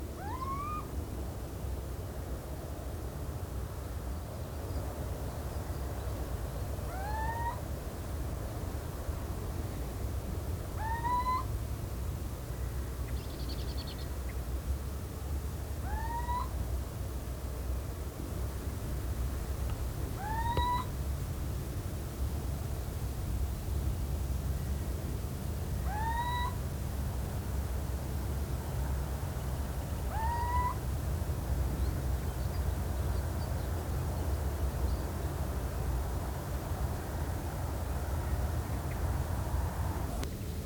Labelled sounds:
Little Owl (Athene noctua)
- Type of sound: call
- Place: Houghton Regis, Central Bedfordshire, England, United Kingdom
- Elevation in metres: 120
- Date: 1993-02-13